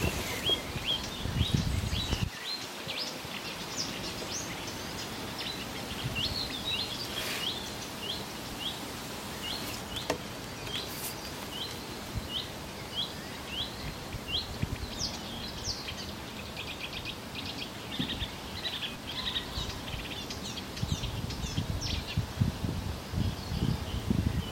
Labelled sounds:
Marsh Warbler (Acrocephalus palustris)
- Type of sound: song
- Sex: male
- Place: Heda sluss, Ljungsbro, Linköping Municipality, Östergötlands län, Sweden
- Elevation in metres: 70
- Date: 2021-06-27 13:00
- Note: The recording was modified with short cuts when talking or higt noises occurred